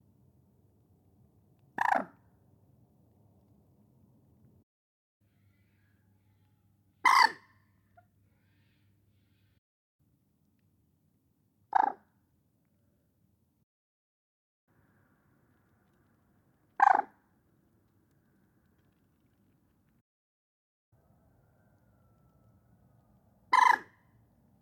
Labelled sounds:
Common Moorhen (Gallinula chloropus)
- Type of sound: call, prruk advertising call
- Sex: female
- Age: adult
- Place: Great Britain (near Hessay), York, England, United Kingdom
- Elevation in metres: 20
- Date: 2020-03-16 01:00